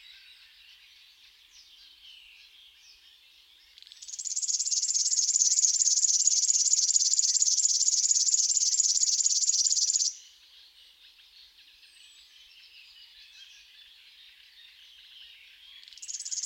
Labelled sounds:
River Warbler (Locustella fluviatilis)
- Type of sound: song